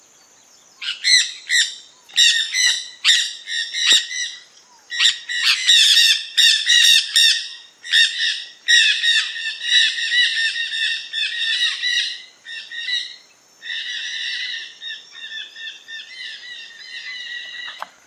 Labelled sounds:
Jandaya Parakeet (Aratinga jandaya)
- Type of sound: call, flight call
- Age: adult
- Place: Santa Rita do Novo Destino, Goiás, Chácara Jayrson, Brazil
- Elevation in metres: 500
- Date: 2022-04-22 9:30